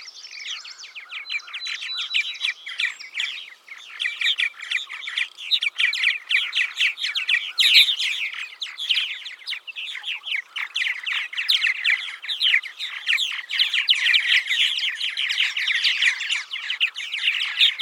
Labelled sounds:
Purple Martin (Progne subis)